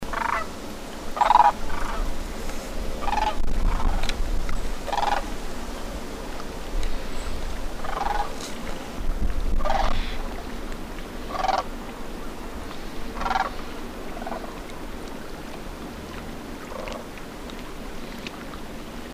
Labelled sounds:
Sandhill Crane (Antigone canadensis)
- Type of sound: call
- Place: Rocky Point Bird Observatory, Metchosin, Vancouver Island, BC, Canada
- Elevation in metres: 0
- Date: 2014-09-20 12:00